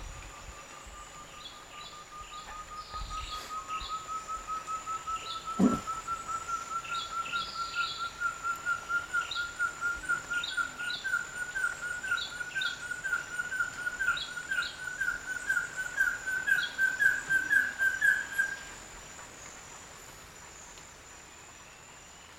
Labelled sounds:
Moustached Hawk-Cuckoo (Hierococcyx vagans)
- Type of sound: song